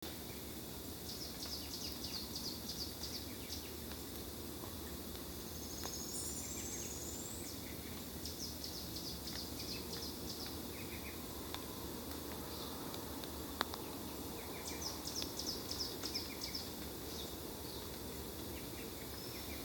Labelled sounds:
Streak-capped Antwren (Terenura maculata)
- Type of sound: song
- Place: Bertioga, São Paulo, Brazil
- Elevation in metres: 10
- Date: 2021-07-02 07:00